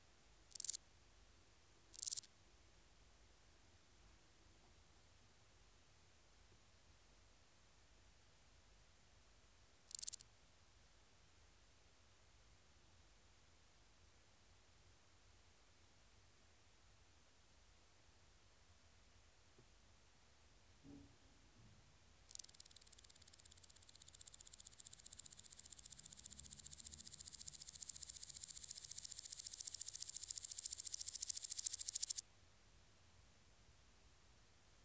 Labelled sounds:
Woodland Grasshopper (Omocestus rufipes)
- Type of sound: calling song, courtship song
- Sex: male
- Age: adult
- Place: Eijs, Railway verge Eijs, Netherlands
- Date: 1993-07-17
- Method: studio recording
- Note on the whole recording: mic-att, h.pass, 1m+1v,roep+ balts, scheensch.v, 25,8°C, setting:4